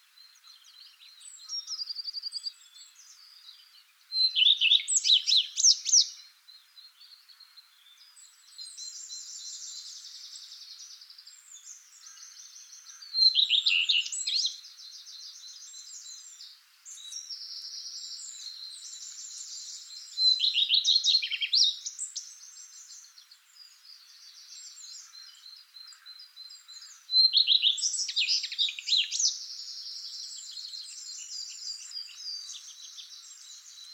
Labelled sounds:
Common Redstart (Phoenicurus phoenicurus)
- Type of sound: song